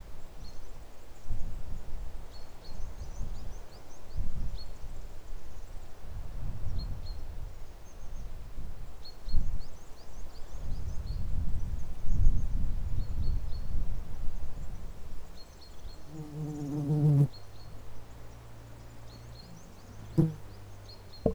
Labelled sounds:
Common Chaffinch (Fringilla coelebs)
- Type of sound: call
- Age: adult
- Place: Lagoa da Estacada, Portugal
- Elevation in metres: 0
- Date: 2023-03-17 10:42